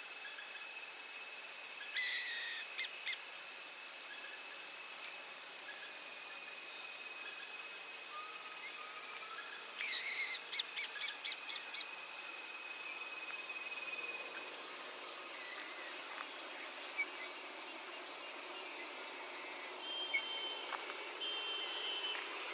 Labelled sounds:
Small-billed Tinamou (Crypturellus parvirostris)
- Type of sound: song